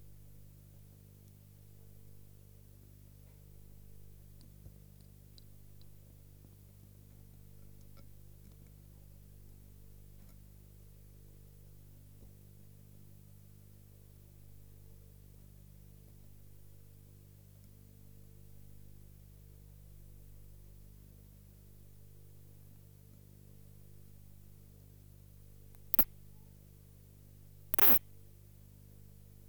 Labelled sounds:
Cyprian Plump Bush-cricket (Isophya mavromoustakisi)
- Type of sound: calling song